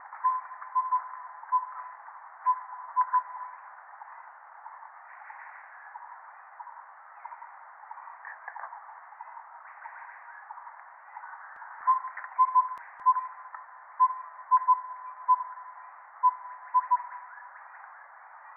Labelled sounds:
Collared Owlet (Taenioptynx brodiei)
- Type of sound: song
- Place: Tambon Hin Tung, Amphoe Mueang Nakhon Nayok, Chang Wat Nakhon Nayok, Thailand
- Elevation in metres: 750
- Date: 2017-01-19 18:00